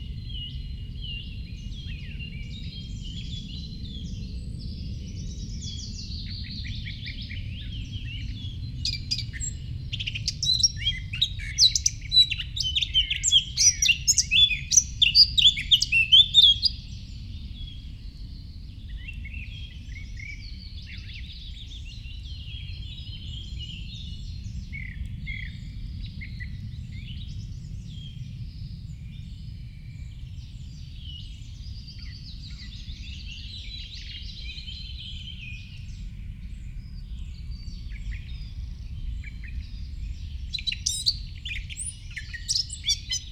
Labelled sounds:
Eurasian Blackcap (Sylvia atricapilla)
- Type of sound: song